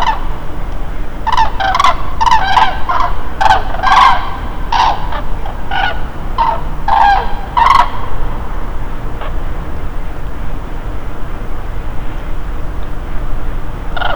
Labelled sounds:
Common Crane (Grus grus)
- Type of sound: nocturnal flight call